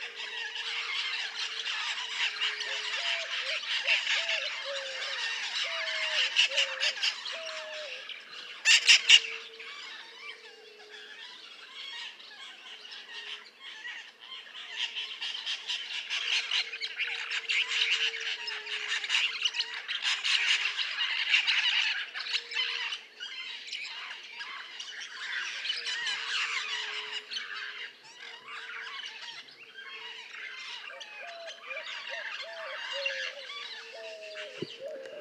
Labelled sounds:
White-fronted Amazon (Amazona albifrons)
- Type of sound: call